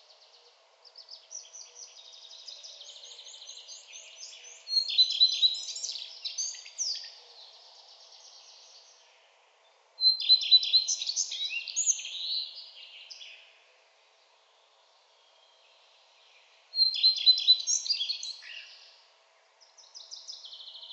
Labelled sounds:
Common Redstart (Phoenicurus phoenicurus)
- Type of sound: song